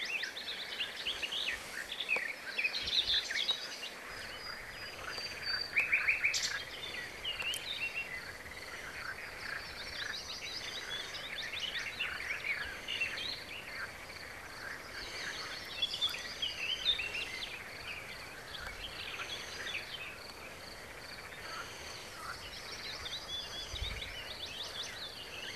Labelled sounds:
Common Nightingale (Luscinia megarhynchos)
- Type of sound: song